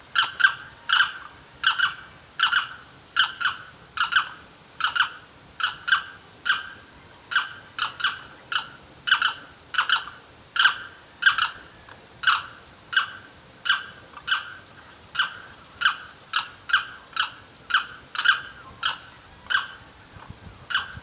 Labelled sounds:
Limpkin (Aramus guarauna)
- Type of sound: call
- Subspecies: pictus
- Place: Lake Gwyn, Wahneta, Polk County, Florida, United States
- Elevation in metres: 40
- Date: 2017-01-11 11:00
- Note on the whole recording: Natural vocalizations of three limpkins Recorded using Nokia Lumia 635 with Audio Recorder HiFi app; edited with Audacity: high-pass filter, noise reduction, and volume amplification